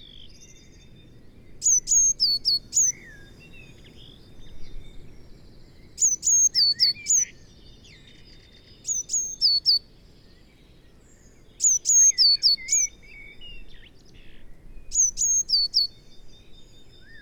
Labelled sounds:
Eurasian Blue Tit (Cyanistes caeruleus)
- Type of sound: song